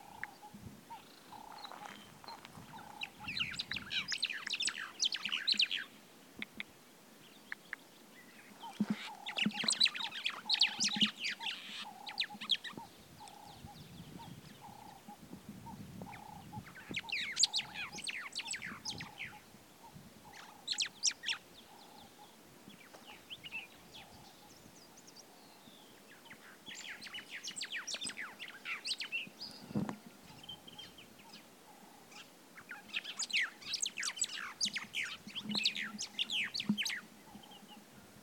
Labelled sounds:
White-browed Sparrow-Weaver (Plocepasser mahali)
- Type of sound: call